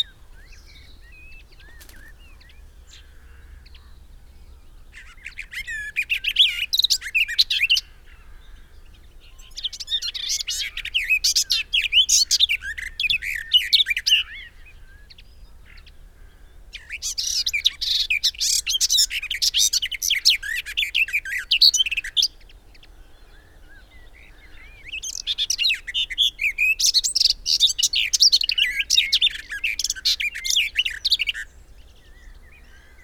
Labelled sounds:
Garden Warbler (Sylvia borin)
- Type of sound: song